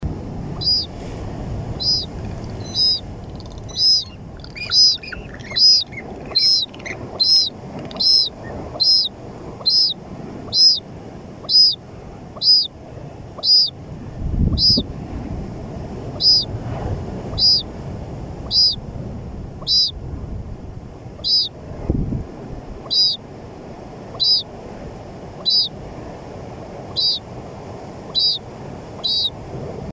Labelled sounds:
Swallow-tailed Gull (Creagrus furcatus)
- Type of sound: begging call
- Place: Galápagos: San Cristobal: Lobería (Barranco), Ecuador
- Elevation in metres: 25
- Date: 2022-04-09 08:35
- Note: Also heard is an uncommon vocalization of one of a pair of adults calling at 4-8 s